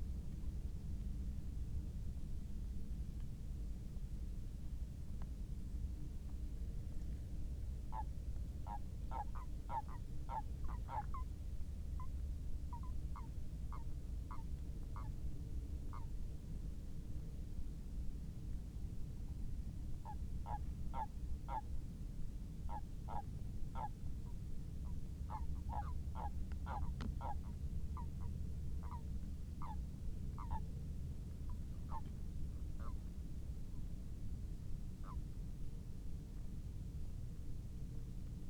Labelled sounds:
Common Toad (Bufo bufo)
- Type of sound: advertisement call